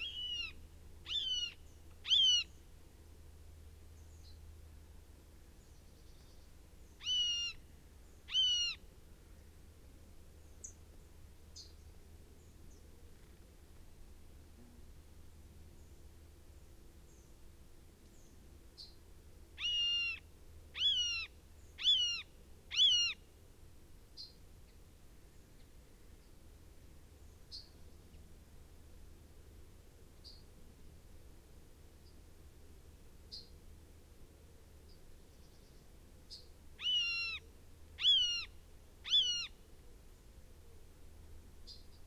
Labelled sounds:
Common Buzzard (Buteo buteo)
- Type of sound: call